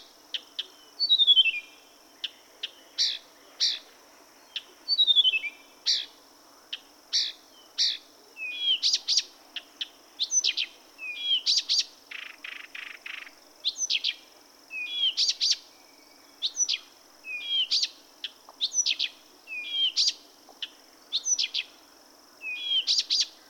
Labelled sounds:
Blyth's Reed Warbler (Acrocephalus dumetorum)